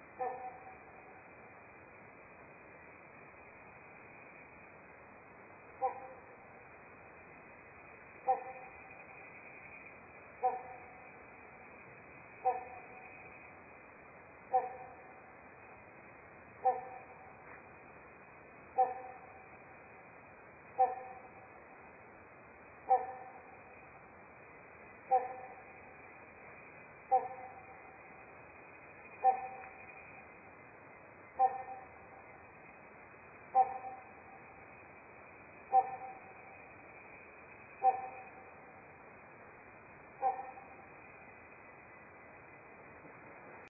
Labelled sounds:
Great Hornbill (Buceros bicornis)
- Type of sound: call